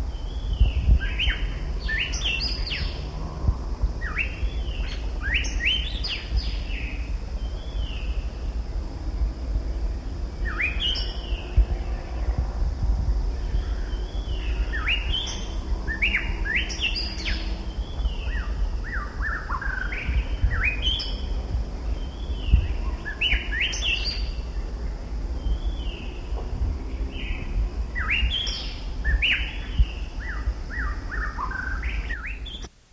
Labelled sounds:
Rufous Limestone Babbler (Gypsophila calcicola)
- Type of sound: song